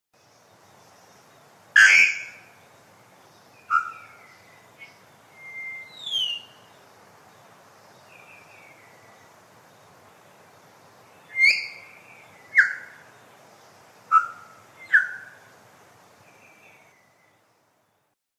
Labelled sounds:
Three-wattled Bellbird (Procnias tricarunculatus)
- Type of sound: song
- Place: Matapalo, Nicaragua
- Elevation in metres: 1200
- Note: beautiful songs, various types